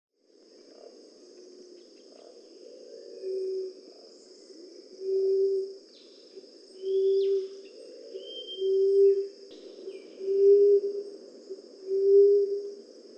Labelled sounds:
Common Emerald Dove (Chalcophaps indica)
- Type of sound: song
- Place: Road to Chidya Tapu, South Andaman County, Andaman and Nicobar Islands, India
- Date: 2017-04-24 17:00